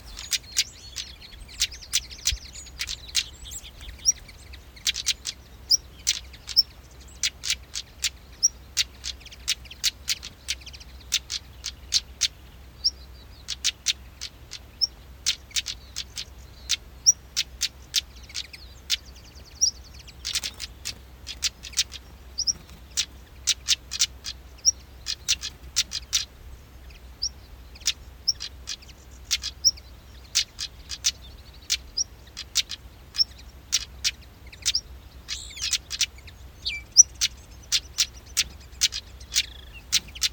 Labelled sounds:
European Stonechat (Saxicola rubicola)
- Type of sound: alarm call
- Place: Ballinspittle, Garrettstown (near Laherne Hill), Cork, County Cork, Ireland
- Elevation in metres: 0
- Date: 2022-04-29 10:00